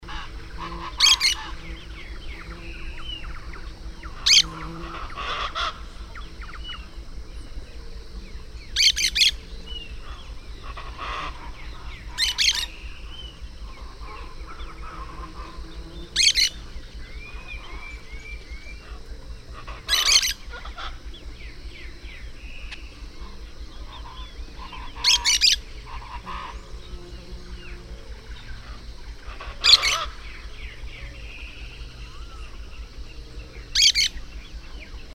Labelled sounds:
Yellow-chevroned Parakeet (Brotogeris chiriri)
- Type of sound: call
- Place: Miranda, MS. Refúgio da Ilha, Brazil
- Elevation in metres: 110
- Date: 2013-10-09 05:50
- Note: near hotel - pair, perched